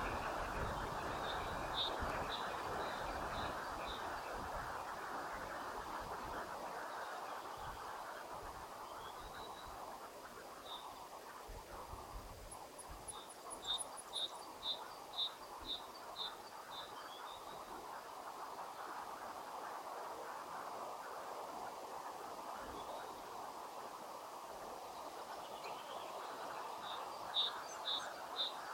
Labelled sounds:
Semicollared Flycatcher (Ficedula semitorquata)
- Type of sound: song